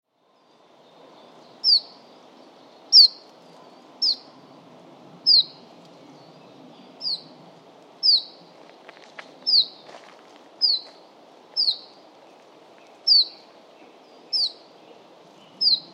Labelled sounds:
Iberian Chiffchaff (Phylloscopus ibericus)
- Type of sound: call
- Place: Xinzo, Brión, A Coruña, Galicia, Spain
- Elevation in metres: 100
- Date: 2022-04-23 19:00